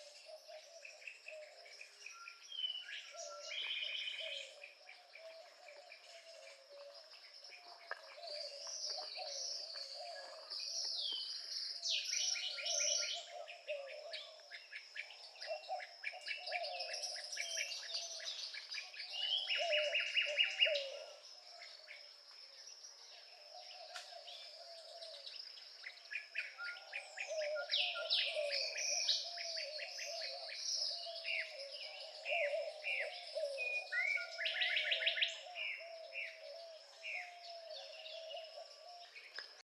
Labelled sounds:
Brown-crested Flycatcher (Myiarchus tyrannulus)